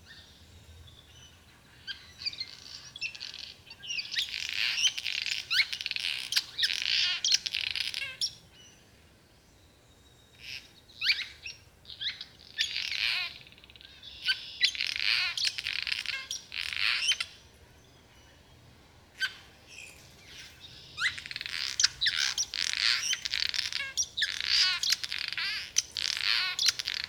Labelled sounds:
American Cliff Swallow (Petrochelidon pyrrhonota)